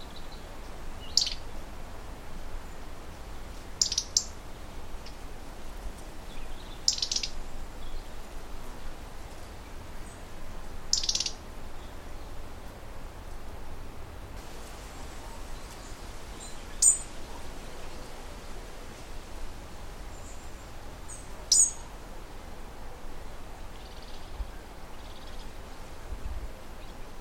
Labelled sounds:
European Robin (Erithacus rubecula)